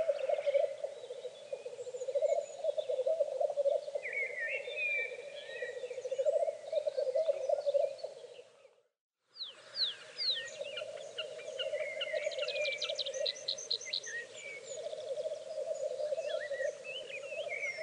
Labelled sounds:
Black Grouse (Lyrurus tetrix)
- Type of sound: song